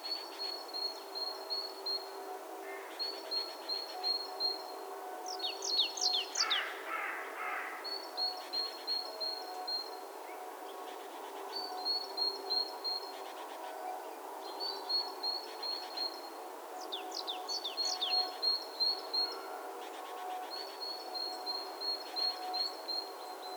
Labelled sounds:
Great Tit (Parus major)
- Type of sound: song